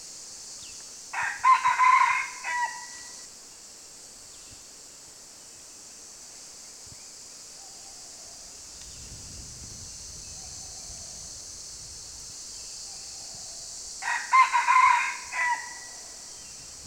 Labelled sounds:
Red Junglefowl (Gallus gallus)
- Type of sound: song
- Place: Ban Krang, KM 15-18, Kaeng Krachan NP, Phetchaburi, Thailand
- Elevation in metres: 320
- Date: 2014-03-14 18:00